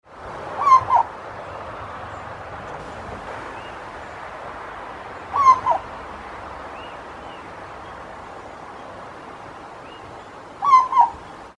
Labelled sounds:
Chucao Tapaculo (Scelorchilus rubecula)
- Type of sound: call
- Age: adult
- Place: Panguipulli (near Tratraico), Valdivia, Los Ríos, Chile
- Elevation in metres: 220
- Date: 2020-08-03 09:00